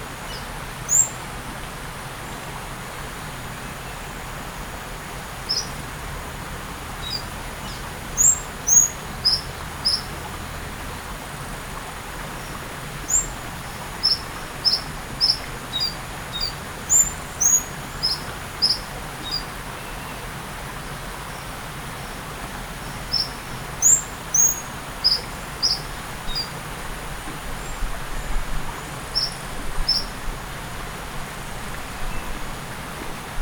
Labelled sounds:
Scaly-breasted Hummingbird (Phaeochroa cuvierii)
- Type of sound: song